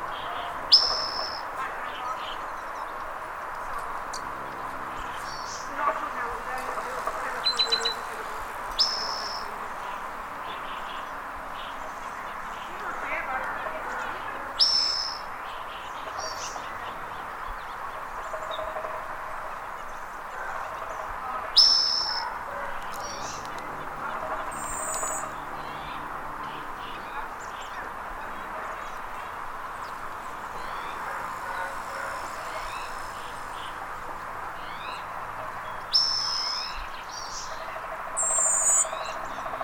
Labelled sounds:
Spotted Towhee (Pipilo maculatus)
- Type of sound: 2 adults in close proximity Recorded on a Marantz PMD661 recorder using a Sennheiser ME66 microphone. playback-used:no